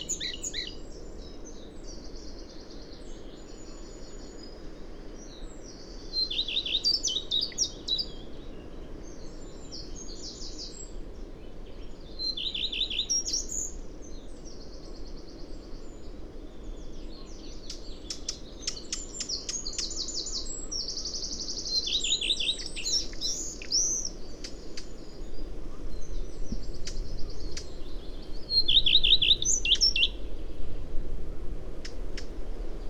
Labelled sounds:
Common Redstart (Phoenicurus phoenicurus)
- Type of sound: song